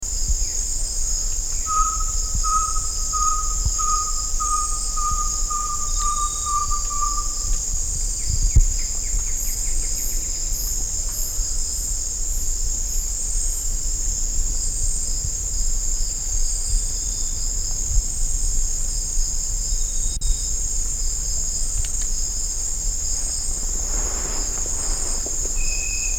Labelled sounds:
Rusty-belted Tapaculo (Liosceles thoracicus)
- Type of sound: song
- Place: Shiripuno Amazon Lodge, Huaorani reserve, border of Orellana and Pastaza, Ecuador
- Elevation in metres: 350
- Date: 2005-05-19 10:00